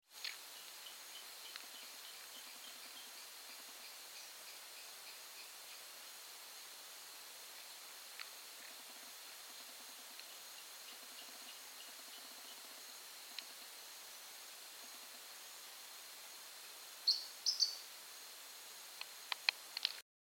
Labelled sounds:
Eared Pygmy Tyrant (Myiornis auricularis)
- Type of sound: call
- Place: Belo Oriente, Minas Gerais, Brazil
- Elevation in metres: 260
- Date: 2014-03-19 09:30